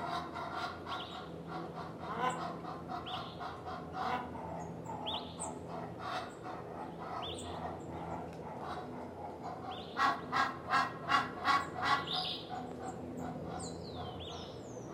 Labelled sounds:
Egyptian Goose (Alopochen aegyptiaca)
- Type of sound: call